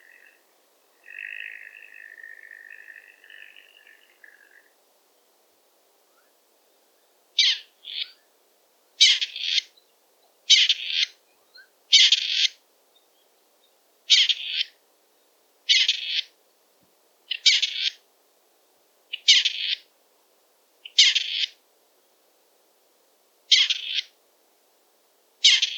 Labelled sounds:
Grey Partridge (Perdix perdix)
- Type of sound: song